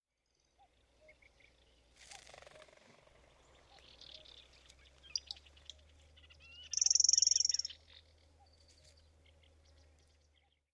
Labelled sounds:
Pallas's Grasshopper Warbler (Helopsaltes certhiola)
- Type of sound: call
- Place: Muraviovka Park, Russian Federation
- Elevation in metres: 120
- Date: 2016-06-05 20:37